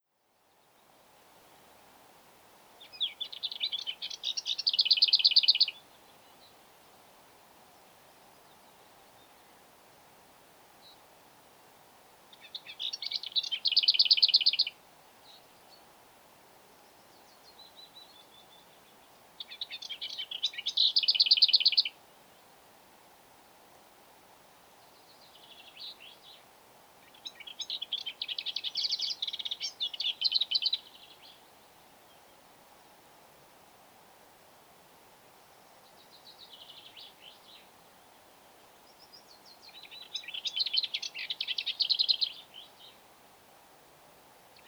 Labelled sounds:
Lesser Whitethroat (Curruca curruca)
- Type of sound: song, subsong
- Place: Vahtrepa, Hiiumaa vald, Hiiu maakond, Estonia
- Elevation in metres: 10
- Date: 2020-05-12 09:00